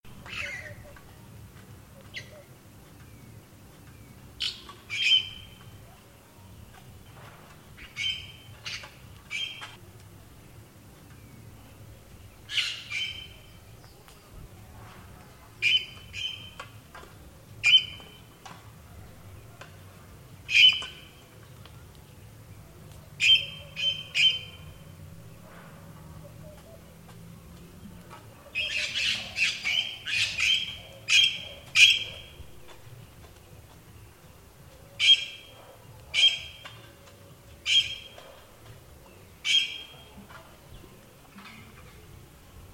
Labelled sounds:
Cape Parrot (Poicephalus robustus)
- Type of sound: call
- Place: East London (near King William's Town), Amatole, Eastern Cape, South Africa
- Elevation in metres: 380
- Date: 2015-08-22 15:00
- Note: Birds seen feeding on wild plums in trees on the pavement in surburbia